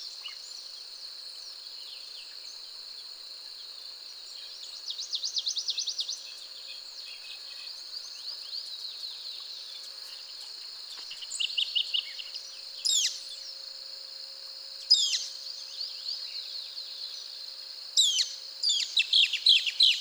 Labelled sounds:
Hooded Yellowthroat (Geothlypis nelsoni)
- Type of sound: song
- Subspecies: nelsoni
- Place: Аројо Секо, Xico, Veracruz, Mexico
- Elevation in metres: 1400
- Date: 2023-07-12 06:42